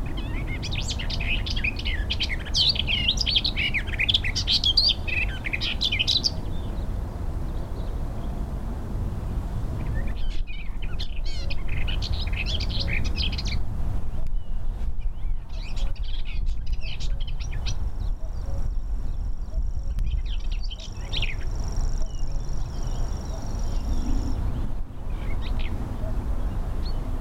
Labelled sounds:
Garden Warbler (Sylvia borin)
- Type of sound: song